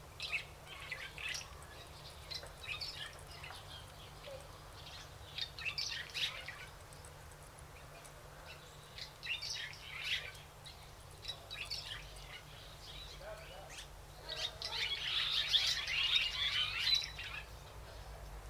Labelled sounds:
Red-rumped Swallow (Cecropis daurica)